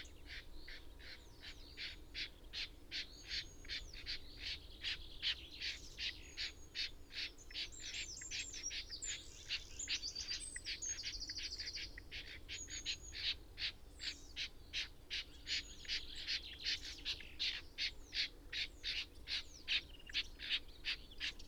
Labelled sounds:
Red-legged Partridge (Alectoris rufa)
- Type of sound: call